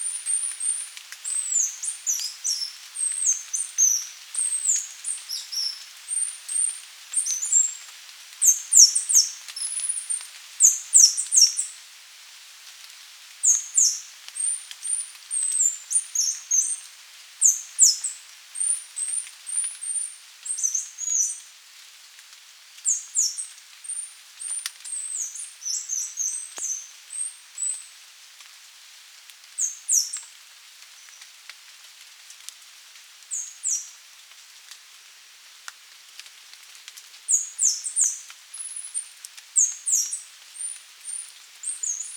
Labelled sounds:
Olive Finch (Arremon castaneiceps)
- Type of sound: song